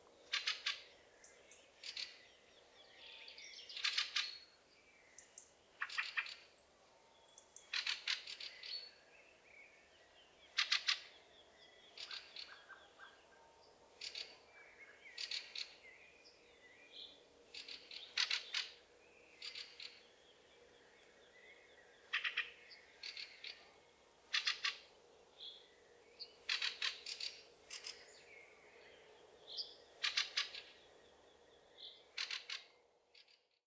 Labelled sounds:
Fieldfare (Turdus pilaris)
- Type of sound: call